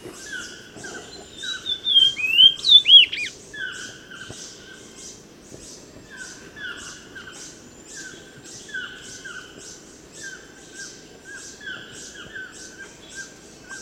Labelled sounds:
Indigotykknebb (Cyanocompsa cyanoides)
- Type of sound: song